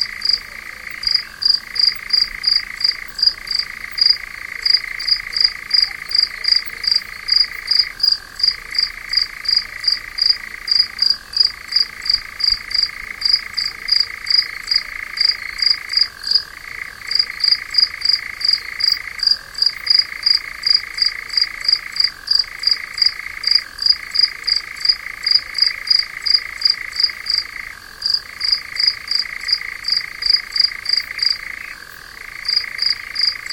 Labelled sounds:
European Nightjar (Caprimulgus europaeus)
- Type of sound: song